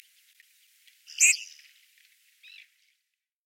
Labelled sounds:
Red-crested Pochard (Netta rufina)
- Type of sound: call
- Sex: male
- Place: Chablais de Cudrefin, VD, Switzerland
- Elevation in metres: 420
- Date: 2014-06-26 12:30
- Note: same bird as XC183831